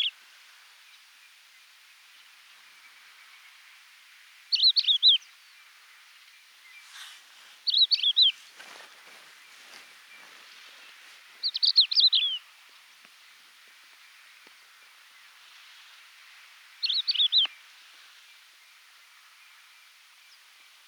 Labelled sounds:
Crested Lark (Galerida cristata)